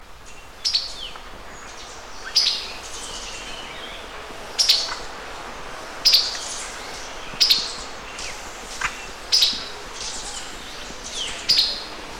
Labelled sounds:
Summer Tanager (Piranga rubra)
- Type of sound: call
- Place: Yacambu NP, Lara, Venezuela
- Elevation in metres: 1300
- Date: 1997-03-08 11:00
- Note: ID certainty 100%. (Archiv. tape 54 side B track 11 seq. A)